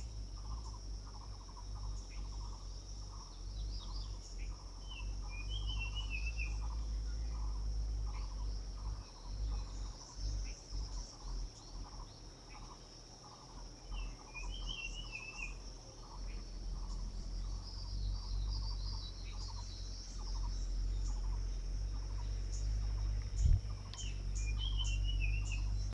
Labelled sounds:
Pale Blue Flycatcher (Cyornis unicolor)
- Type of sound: song